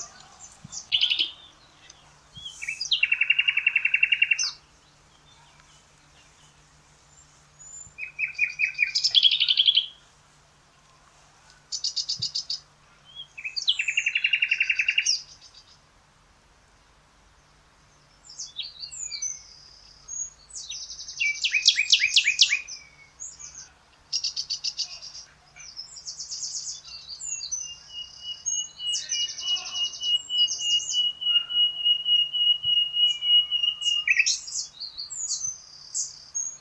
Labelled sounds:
Common Nightingale (Luscinia megarhynchos)
- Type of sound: song
- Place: Sítio de Cabanas, São Vicente, Braga, Braga, Portugal
- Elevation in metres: 150
- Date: 2024-04-29 10:39